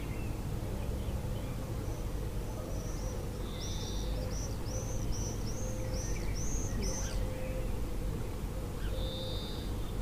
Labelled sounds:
Common Swift (Apus apus)
- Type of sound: call, flight call
- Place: Roosendaal, Roosendaal, Noord-Brabant, Netherlands
- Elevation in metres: 10
- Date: 2021-05-13 15:28